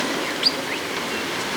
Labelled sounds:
European Pied Flycatcher (Ficedula hypoleuca)
- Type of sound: call, plik call
- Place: Rogliano, Haute-Corse, Corse, France
- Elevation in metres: 0
- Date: 2019-04-16 07:00